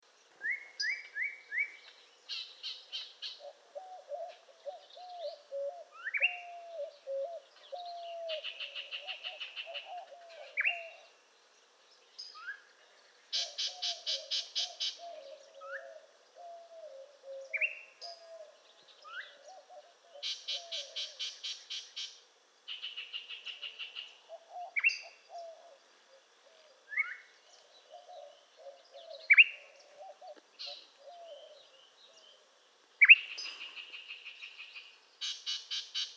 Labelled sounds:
Yellow-breasted Chat (Icteria virens)
- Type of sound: song
- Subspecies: auricollis
- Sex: male
- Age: adult
- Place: Leslie Canyon National Wildlife Refuge, Cochise County, Arizona, United States
- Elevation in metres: 1400
- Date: 2022-08-06 07:55
- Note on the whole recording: interval shortened at 1:26, may not be the same bird thereafter (densely packed here, sounds different)